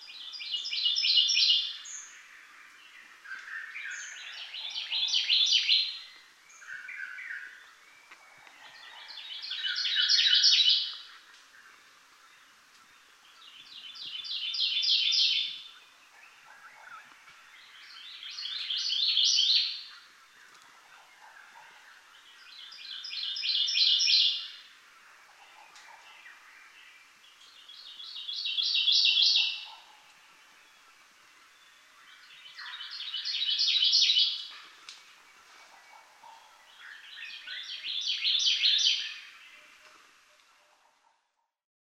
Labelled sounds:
Laura's Woodland Warbler (Phylloscopus laurae)
- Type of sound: song